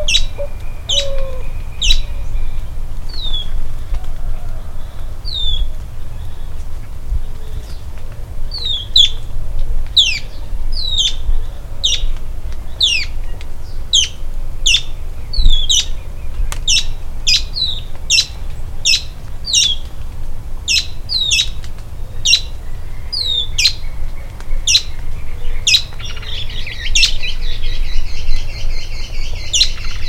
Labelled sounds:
Sooty-fronted Spinetail (Synallaxis frontalis)